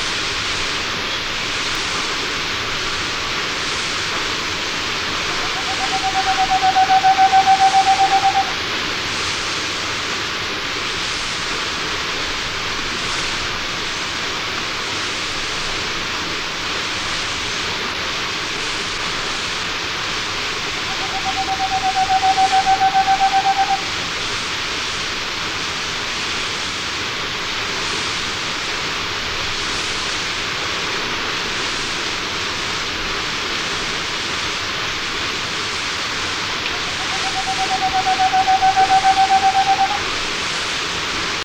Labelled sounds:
Moustached Antpitta (Grallaria alleni)
- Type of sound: song